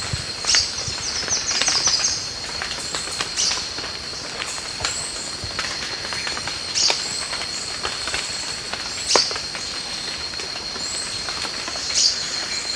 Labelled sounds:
Plain-winged Antwren (Myrmotherula behni)